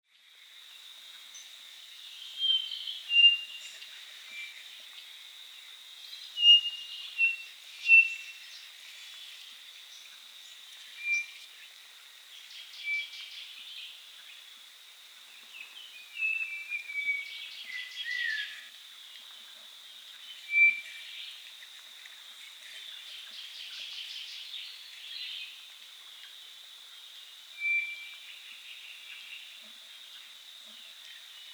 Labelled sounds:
Rwenzori Batis (Batis diops)
- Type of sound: song
- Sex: male
- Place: Echuya Central Forest Reserve, Kabale, Western Region, Uganda
- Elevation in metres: 2400
- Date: 2015-02-25 07:01
- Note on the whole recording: Two individuals singing. Habitat: primary montane forest